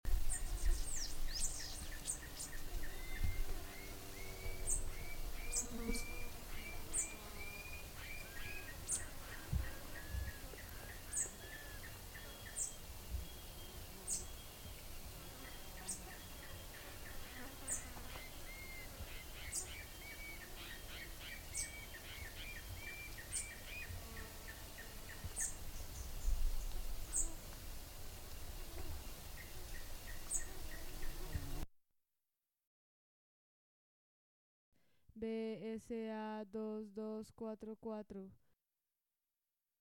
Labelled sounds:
Bananaquit (Coereba flaveola)